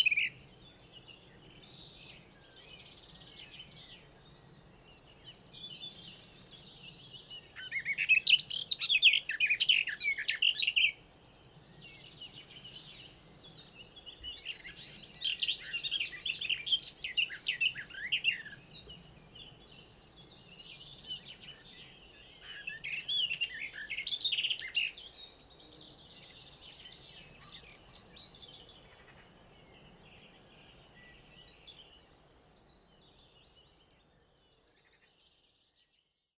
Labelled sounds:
Garden Warbler (Sylvia borin)
- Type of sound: song